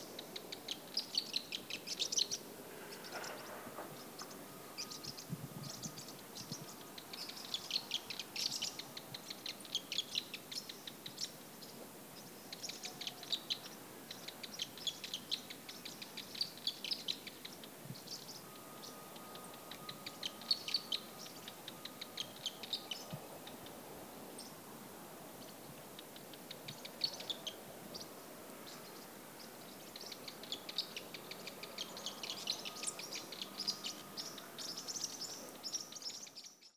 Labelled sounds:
Tawny-crowned Pygmy Tyrant (Euscarthmus meloryphus)
- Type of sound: song